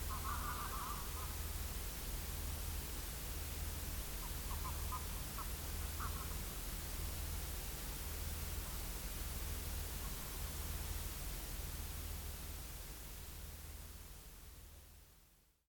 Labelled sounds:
Greylag Goose (Anser anser)
- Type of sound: nocturnal flight call